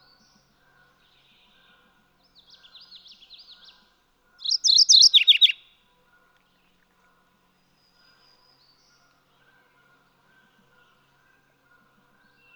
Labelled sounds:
Mourning Warbler (Geothlypis philadelphia)
- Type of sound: song